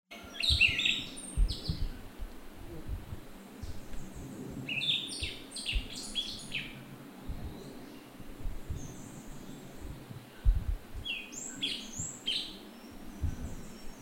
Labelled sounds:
Yellow-legged Thrush (Turdus flavipes)
- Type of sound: song
- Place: APA Capivari Monos, São Paulo, SP, Brazil
- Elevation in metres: 700
- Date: 2010-09-20 05:30